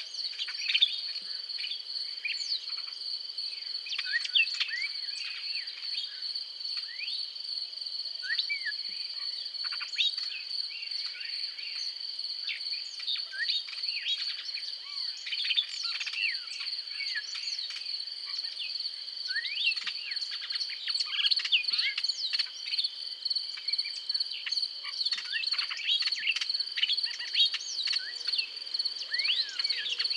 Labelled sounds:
Hooded Oriole (Icterus cucullatus)